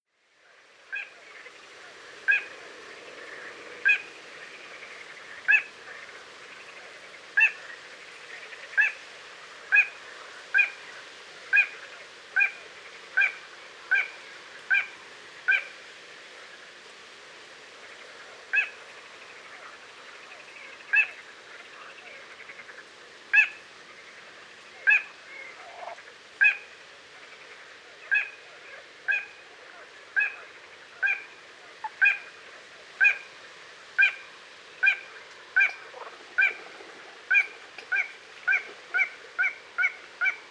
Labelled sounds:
Little Crake (Zapornia parva)
- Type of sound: song
- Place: Wetering, Wetering (near Nederland), Steenwijkerland, Overijssel, Netherlands
- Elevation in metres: 0
- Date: 2021-06-04 23:45